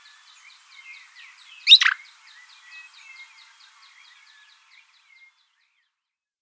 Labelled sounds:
Highland Elaenia (Elaenia obscura)
- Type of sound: call
- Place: Pico da Caledônia, Nova Friburgo, RJ, Brazil
- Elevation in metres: 1800
- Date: 2015-10-01 09:00